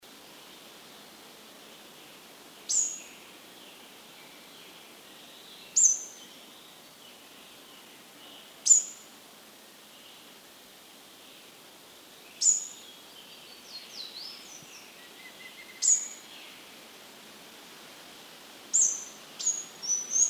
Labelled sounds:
White-rimmed Warbler (Myiothlypis leucoblephara)
- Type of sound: call, song
- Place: Atibaia, SP. Sítio dos Reboulis, Brazil
- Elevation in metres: 800
- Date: 1999-12-04 11:30